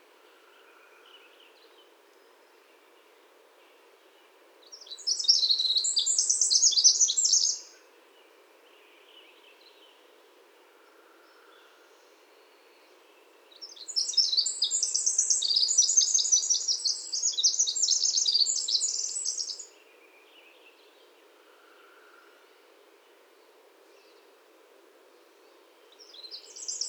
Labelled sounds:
Pacific Wren (Troglodytes pacificus)
- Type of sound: song